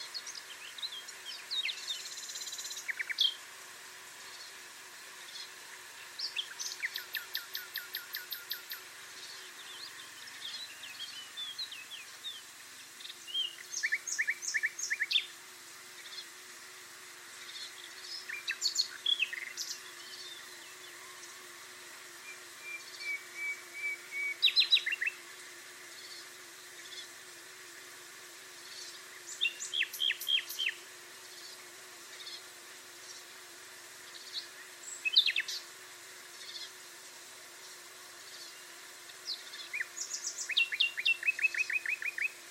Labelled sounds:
Common Nightingale (Luscinia megarhynchos)
- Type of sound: song